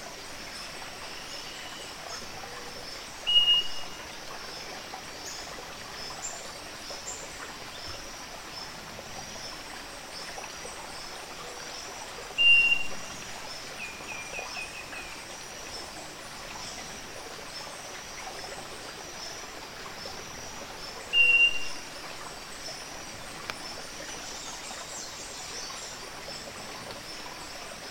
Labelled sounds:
Southern Nightingale-Wren (Microcerculus marginatus)
- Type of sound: song